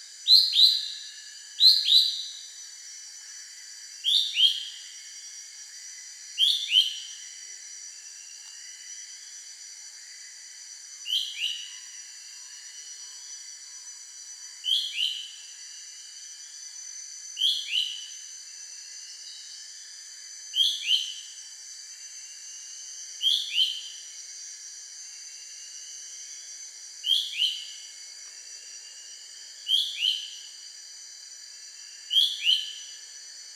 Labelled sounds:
Malaysian Hawk-Cuckoo (Hierococcyx fugax)
- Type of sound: song